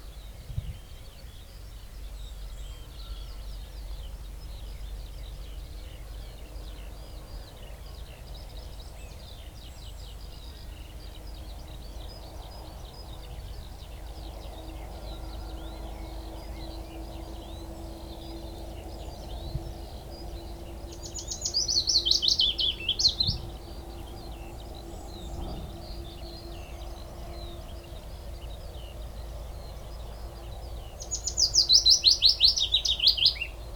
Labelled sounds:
Willow Warbler (Phylloscopus trochilus)
- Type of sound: song